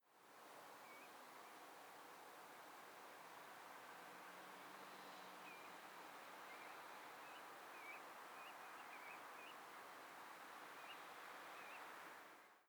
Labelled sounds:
Common Ringed Plover (Charadrius hiaticula)
- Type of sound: flight call
- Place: Monument A Georges Brugmann (near Jette), Bruxelles, Belgium
- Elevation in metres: 40
- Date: 2018-09-07 03:30